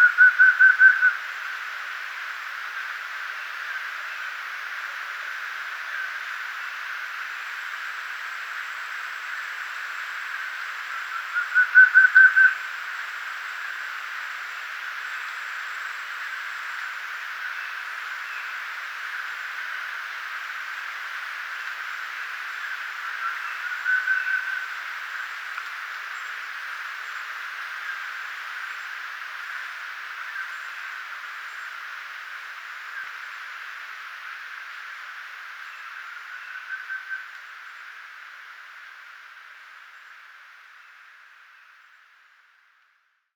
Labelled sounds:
Thicket Antpitta (Hylopezus dives)
- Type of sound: song